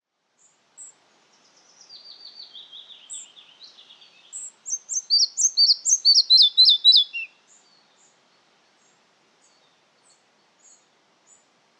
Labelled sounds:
Red-breasted Flycatcher (Ficedula parva)
- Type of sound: song
- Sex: male
- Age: juvenile
- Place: Stora Tuvan, Umeå, Västerbottens län, Sweden
- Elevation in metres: 0
- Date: 2023-06-05 06:00